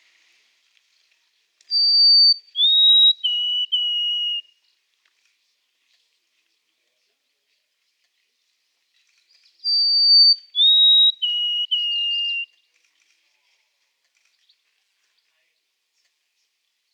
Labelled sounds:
White-throated Sparrow (Zonotrichia albicollis)
- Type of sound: song